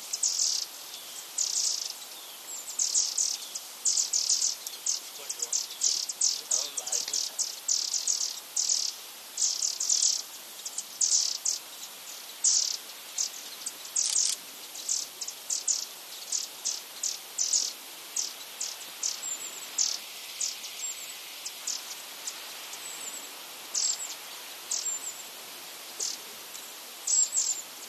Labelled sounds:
Black-browed Bushtit (Aegithalos bonvaloti)
- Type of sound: call
- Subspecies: bonvaloti
- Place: 紫溪山风景区(Zihi mountain scenic area), Chuxiong Yi Autonomous Prefecture, Yunnan, China
- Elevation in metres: 2500
- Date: 2024-02-01 12:59